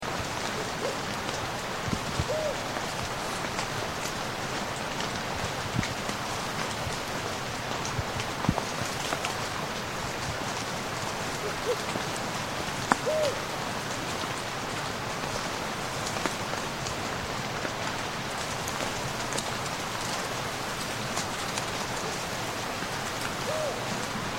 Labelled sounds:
Rufous-banded Owl (Strix albitarsis)
- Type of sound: song
- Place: Cerro Campanarios, Chuquisaca, Bolivia
- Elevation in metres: 2000
- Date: 1992-03-22
- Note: Certainty: 90%